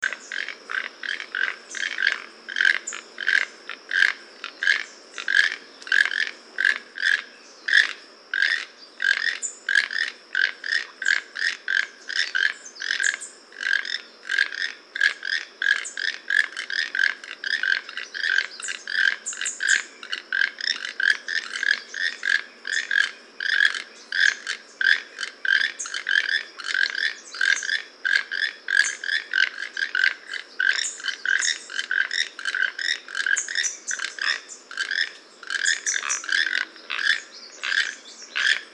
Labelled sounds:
Keel-billed Toucan (Ramphastos sulfuratus)
- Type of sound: song
- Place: Parque Nacional Rincon de la Vieja, Costa Rica
- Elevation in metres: 340
- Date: 1997-12-03